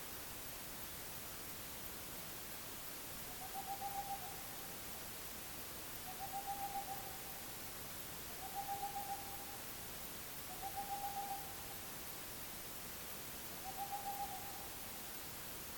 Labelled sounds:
Boreal Owl (Aegolius funereus)
- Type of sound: song